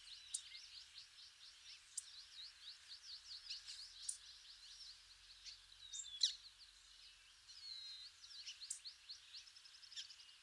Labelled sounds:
Cinnamon-rumped Seedeater (Sporophila torqueola)